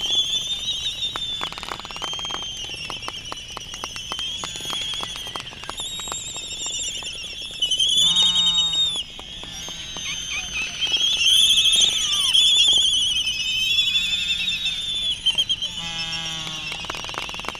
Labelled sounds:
Laysan Albatross (Phoebastria immutabilis)